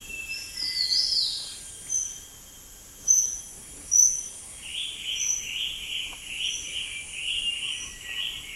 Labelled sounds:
Blue-banded Kingfisher (Alcedo euryzona)
- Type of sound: flight call
- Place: SAFE project, Sabah, Borneo, Malaysia
- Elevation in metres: 180
- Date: 2015-06-27 06:30